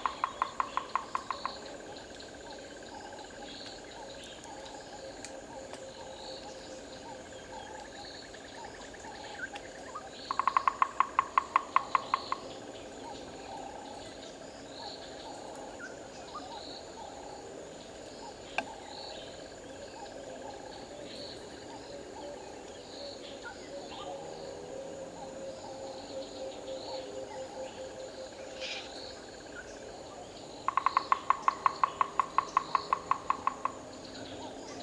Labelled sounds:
Bearded Woodpecker (Chloropicus namaquus)
- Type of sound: drumming